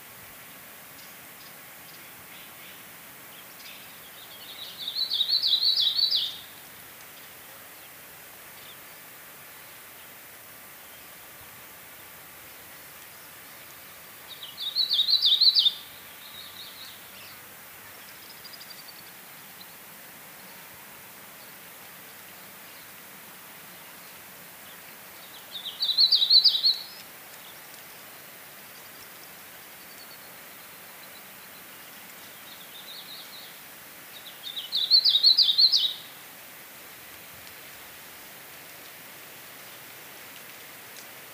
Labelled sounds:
Painted Whitestart (Myioborus pictus)
- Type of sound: song